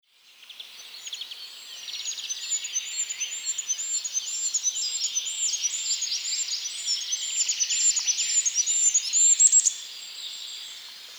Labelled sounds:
Goldcrest (Regulus regulus)
- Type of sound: song
- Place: Naturpark Stromberg-Heuchelberg, Baden-Württemberg, Germany
- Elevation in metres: 280
- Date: 2015-04-26
- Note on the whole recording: Morning in coniferous forest, edge of clearing